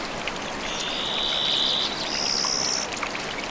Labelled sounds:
Plain-colored Seedeater (Catamenia inornata)
- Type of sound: song
- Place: Cruz Conga, Cajamarca, Peru
- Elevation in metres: 3300
- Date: 2014-05-16 09:00